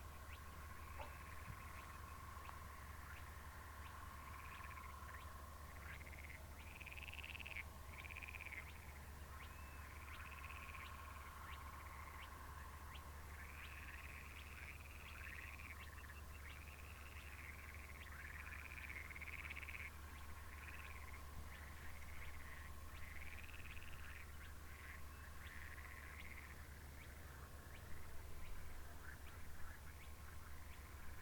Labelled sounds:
Spotted Crake (Porzana porzana)
- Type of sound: song